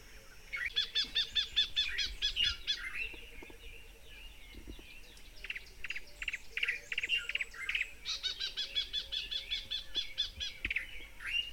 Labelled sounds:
Yellow-breasted Apalis (Apalis flavida)
- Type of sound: song
- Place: Nyabushozi (near Village), Kiruhura, Western Region, Uganda
- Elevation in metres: 1300
- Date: 2005-11-18 07:00